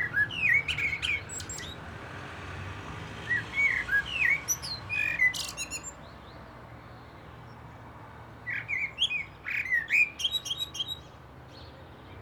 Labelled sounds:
Common Blackbird (Turdus merula)